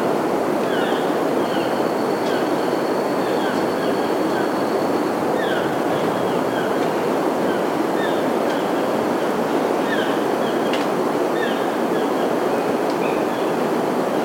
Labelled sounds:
Yellow-throated Toucan (Ramphastos ambiguus)